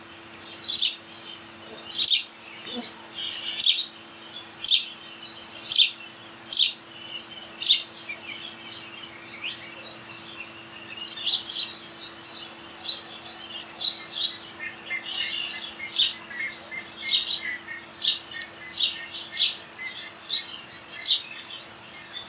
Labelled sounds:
House Sparrow (Passer domesticus)
- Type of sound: song
- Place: Setor Samambaia, mata seca, perto da UFG-Agronomia, Goiânia-Goiás, Brazil
- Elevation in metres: 750
- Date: 2021-12-08 7:19